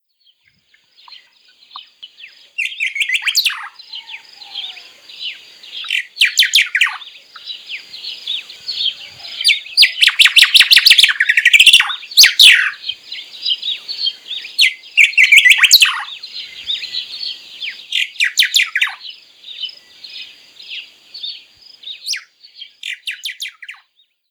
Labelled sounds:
White-browed Sparrow-Weaver (Plocepasser mahali)
- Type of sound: call
- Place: Klerksdorp, Southern DC, North West, South Africa
- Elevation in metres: 1400
- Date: 2019-02-02 05:30
- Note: Calling near nests in tree